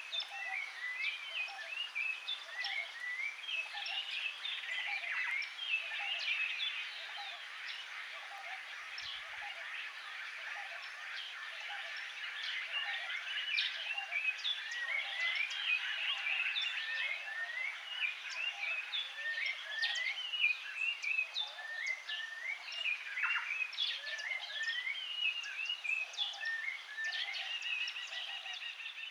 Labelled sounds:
Oriole Warbler (Hypergerus atriceps)
- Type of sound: song